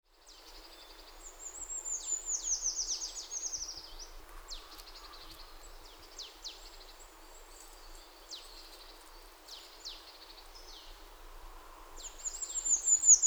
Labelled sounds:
Eurasian Treecreeper (Certhia familiaris)
- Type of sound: song
- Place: Gmina Lipowiec Kościelny, mławski, mazowieckie, Poland
- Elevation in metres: 170
- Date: 2017-03-10 09:30